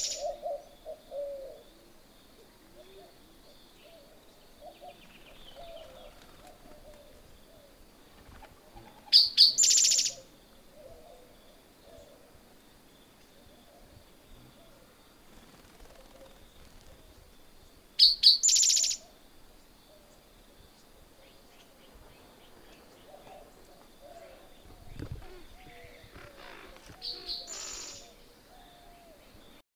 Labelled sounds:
Spotted Towhee (Pipilo maculatus)
- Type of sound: song